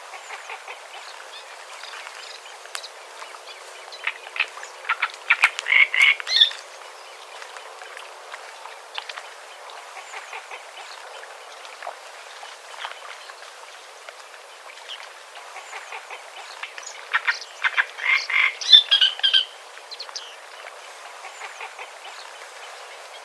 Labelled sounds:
Great Reed Warbler (Acrocephalus arundinaceus)
- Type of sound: song